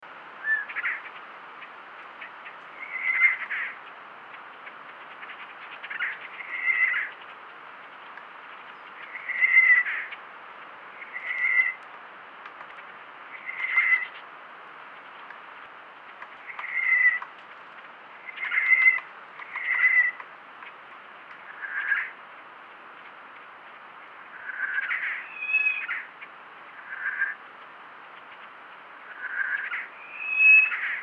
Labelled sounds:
Woodward's Batis (Batis fratrum)
- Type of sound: song
- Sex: male
- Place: Cape Vidal, Isimangaliso Wetland Park, South Africa
- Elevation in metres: 60
- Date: 2019-11-08 13:48